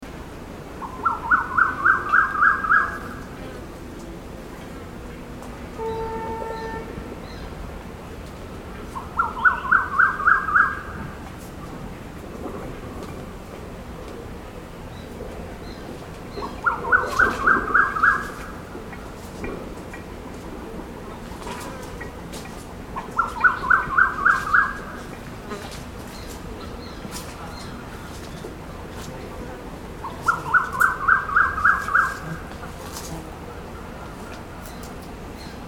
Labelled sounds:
Asian Koel (Eudynamys scolopaceus)
- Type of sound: song
- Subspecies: chinensis
- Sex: male
- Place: fields north of Changqing town, Shaanxi, China
- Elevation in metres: 1200
- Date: 2012-06-23 18:00
- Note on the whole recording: Subspecies is not certain but seems that it should be chinensis here